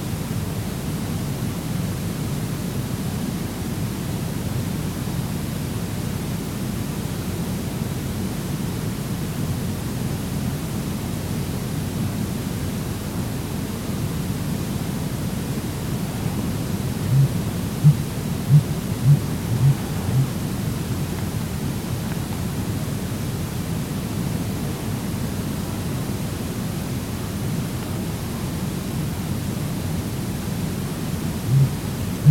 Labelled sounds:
Sooty Grouse (Dendragapus fuliginosus)
- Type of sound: song